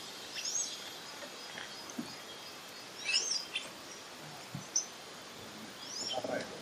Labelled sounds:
Sayaca Tanager (Thraupis sayaca)
- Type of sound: call
- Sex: male
- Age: adult
- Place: Sinop, MT 423 Rio de Maria, Mato Grosso, Brazil
- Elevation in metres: 360
- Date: 2022-09-20 10:56
- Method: in the hand